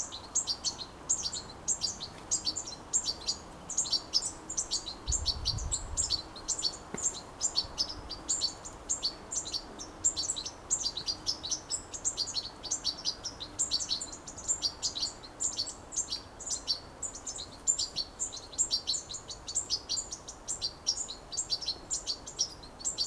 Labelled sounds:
European Goldfinch (Carduelis carduelis)